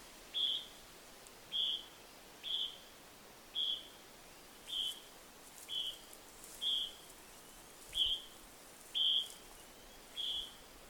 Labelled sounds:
White-breasted Wood Wren (Henicorhina leucosticta)
- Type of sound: call
- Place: TCU Research Station, Costa Rica
- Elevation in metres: 700
- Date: 2011-03-18 10:15